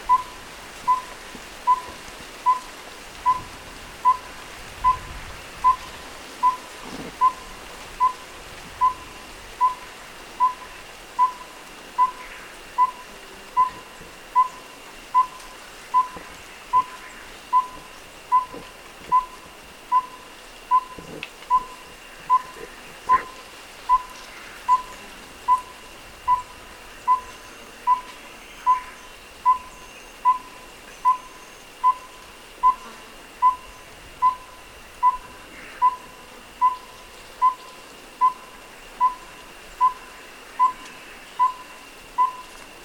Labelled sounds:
Red-rumped Tinkerbird (Pogoniulus atroflavus)
- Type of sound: song